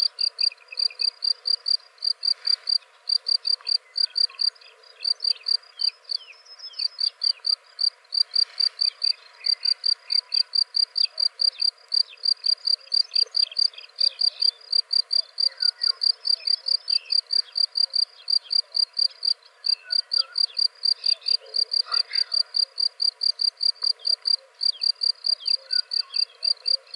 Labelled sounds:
Field Cricket (Gryllus campestris)
- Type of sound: song